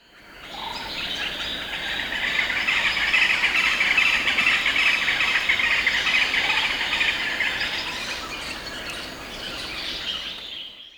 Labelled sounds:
Black-headed Woodpecker (Picus erythropygius)
- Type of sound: call
- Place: Huai Kha Khaeng Wildlife Sanctuary, Mae Poen District, Nakhon Sawan, Thailand
- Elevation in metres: 220
- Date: 2014-07-23 09:00